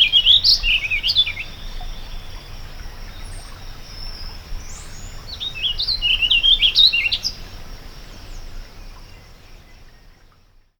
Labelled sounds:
Warbling Vireo (Vireo gilvus)
- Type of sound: song